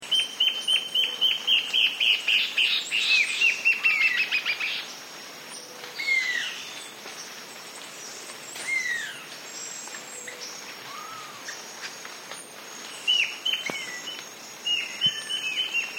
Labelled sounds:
Rondonia Warbling Antbird (Hypocnemis ochrogyna)
- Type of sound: song
- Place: Andrew's Camp, Noel Kempff Mercado NP, Santa Cruz, Bolivia
- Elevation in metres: 200
- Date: 1993-04-09 8:00
- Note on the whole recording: Two birds, pres. a pair. On the edge of drier, quite open forest and more swampy forest